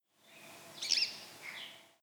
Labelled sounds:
Eurasian Crag Martin (Ptyonoprogne rupestris)
- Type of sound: flight call
- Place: Cordes-sur-Ciel, Tarn, Occitanie, France
- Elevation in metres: 280
- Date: 2020-03-28 07:10